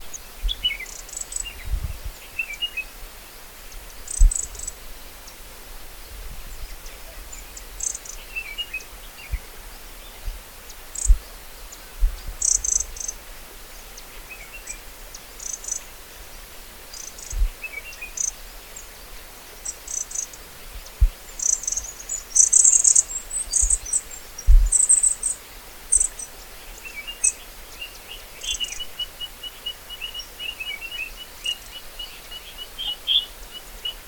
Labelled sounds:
Black-throated Bushtit (Aegithalos concinnus)
- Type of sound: song
- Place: Tehri Garhwal (near Chamba), Garhwal Division, Uttarakhand, India
- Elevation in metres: 1700
- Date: 2022-04-21 08:30